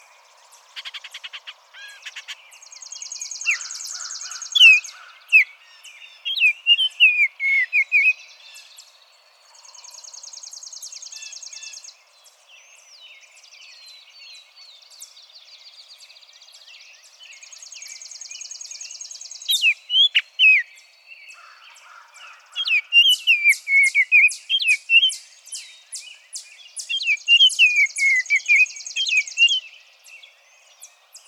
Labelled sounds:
Baltimore Oriole (Icterus galbula)
- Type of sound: song
- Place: Kettle Moraine State Park, South Unit, Waukesha Co., Wisconsin, United States
- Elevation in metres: 270
- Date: 2010-05-02 07:00